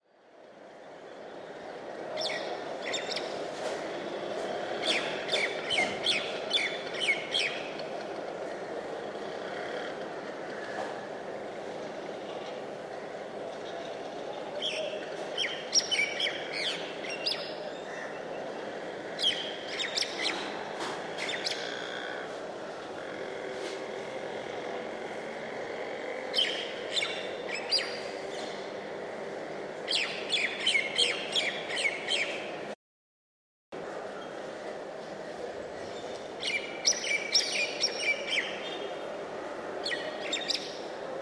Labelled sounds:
Common Myna (Acridotheres tristis)
- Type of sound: song
- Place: Kothrud, Pune, Maharashtra, India
- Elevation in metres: 600
- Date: 2011-01-18 10:07